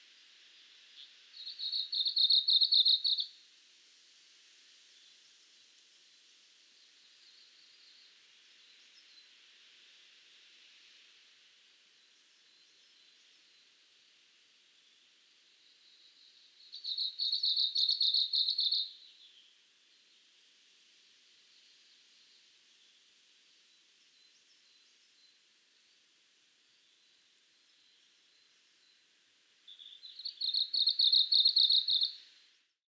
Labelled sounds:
Japanese Leaf Warbler (Phylloscopus xanthodryas)